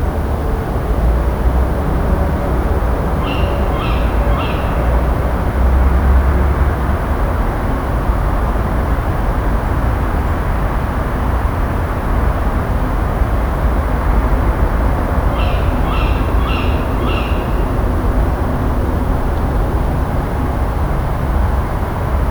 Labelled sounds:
Tawny Owl (Strix aluco)
- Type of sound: call